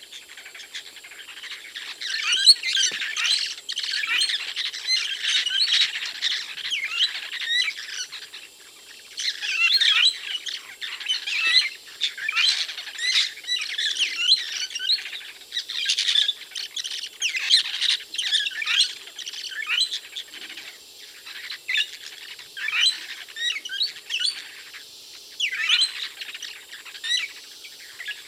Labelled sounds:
Brown-hooded Parrot (Pyrilia haematotis)
- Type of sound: call